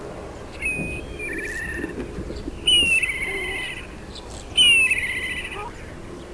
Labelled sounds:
Black Kite (Milvus migrans)
- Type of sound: flight call
- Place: Paganico, Grosseto, Italy
- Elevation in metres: 100
- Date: 2009-06-28 12:30